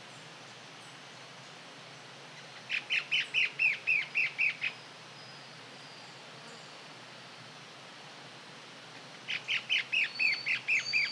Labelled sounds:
Silvery-flanked Antwren (Myrmotherula luctuosa)